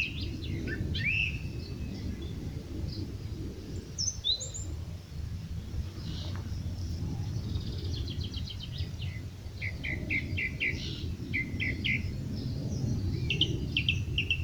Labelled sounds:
Song Thrush (Turdus philomelos)
- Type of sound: song